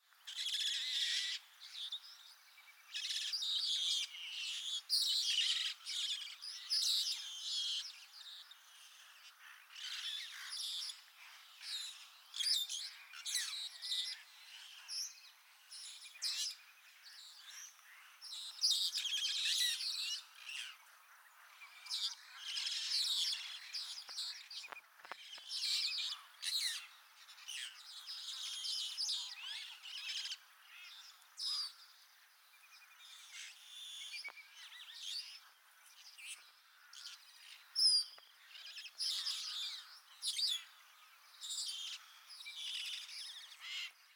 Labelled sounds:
Senegal Parrot (Poicephalus senegalus)
- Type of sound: call
- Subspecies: senegalus
- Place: Réserve naturelle communautaire de Palmarin, Fatick, Senegal
- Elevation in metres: 5
- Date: 2016-11-24 18:30
- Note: Several birds calling near night roost